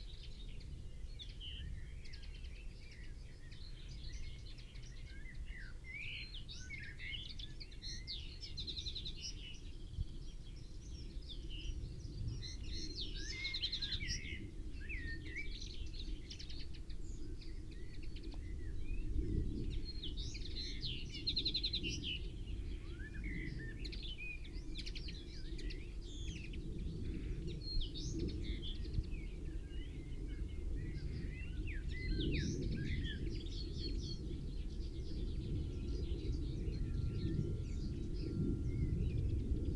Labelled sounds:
Common Blackbird (Turdus merula)